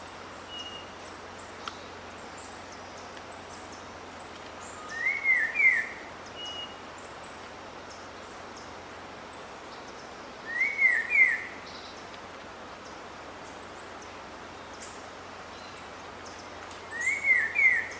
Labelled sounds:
Slate-colored Grosbeak (Saltator grossus)
- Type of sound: song